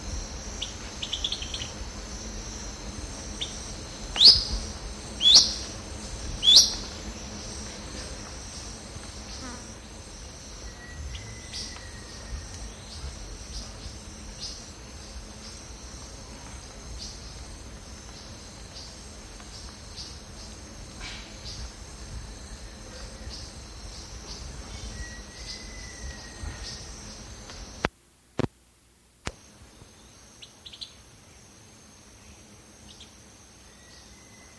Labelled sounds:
Yellow-olive Flatbill (Tolmomyias sulphurescens)
- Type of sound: song